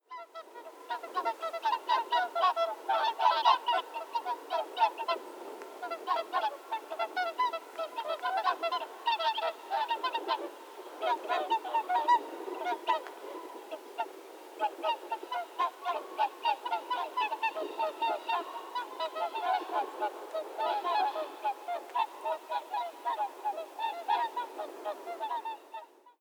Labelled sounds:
Whooper Swan (Cygnus cygnus)
- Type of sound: flight call
- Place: Gmina Milicz (near Sułów), milicki, Województwo dolnośląskie, Poland
- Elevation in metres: 100
- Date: 2019-12-27 15:18
- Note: Flock of 18 birds in flight. High pass filter 350 Hz 48 dB, ZOOM H1n